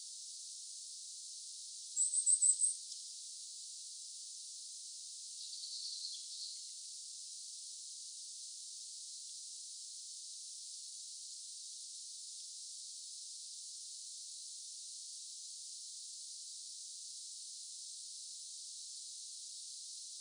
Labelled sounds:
Coal Tit (Periparus ater)
- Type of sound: call